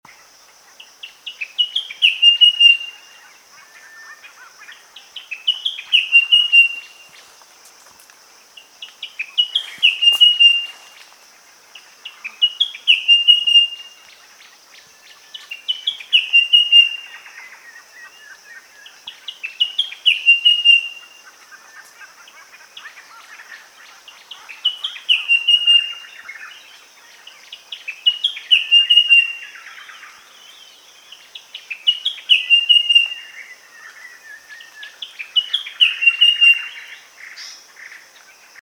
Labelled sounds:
Puvel's Illadopsis (Illadopsis puveli)
- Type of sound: song
- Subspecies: puveli
- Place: Kalakpa Forest, Ghana
- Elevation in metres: 70
- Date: 2016-04-18